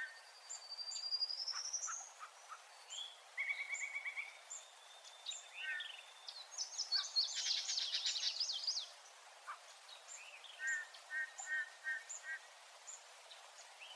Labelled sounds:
Yellow-breasted Chat (Icteria virens)
- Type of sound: song